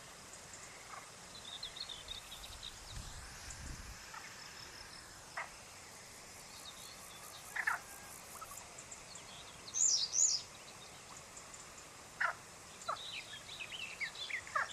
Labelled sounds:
Western Yellow Wagtail (Motacilla flava)
- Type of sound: song